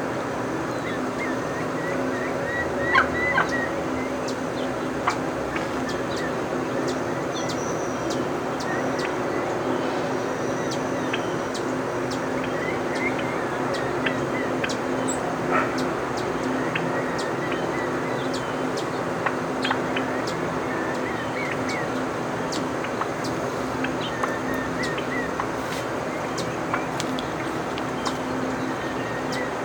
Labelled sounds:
Wild Turkey (Meleagris gallopavo)